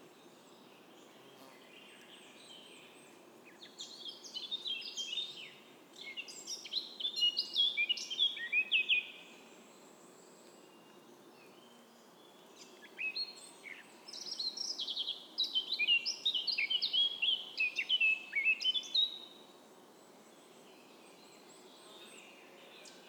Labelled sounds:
Eurasian Blackcap (Sylvia atricapilla)